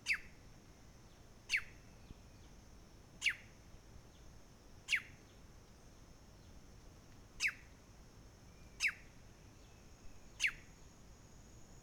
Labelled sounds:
White-lined Antbird (Myrmoborus lophotes)
- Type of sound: ? song